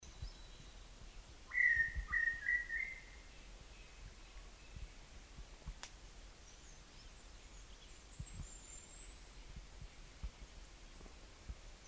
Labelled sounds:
Brown Tinamou (Crypturellus obsoletus)
- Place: Ulcumano Lodge, near Oxapampa. Pasco., Peru
- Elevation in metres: 2000
- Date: 2011-07-15